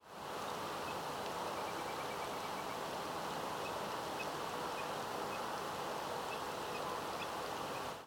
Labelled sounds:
Little Grebe (Tachybaptus ruficollis)
- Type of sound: flight call, nocturnal flight call
- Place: Arrondissement Halle-Vilvoorde (near Linkebeek), Vlaams-Brabant, Vlaams Gewest, Belgium
- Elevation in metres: 40
- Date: 2023-04-03 03:45